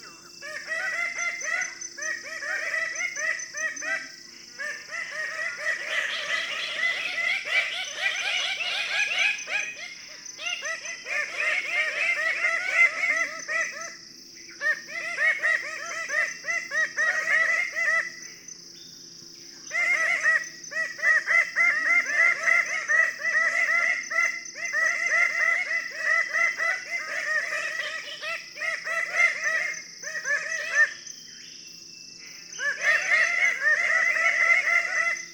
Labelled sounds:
Red Bird-of-paradise (Paradisaea rubra)
- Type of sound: song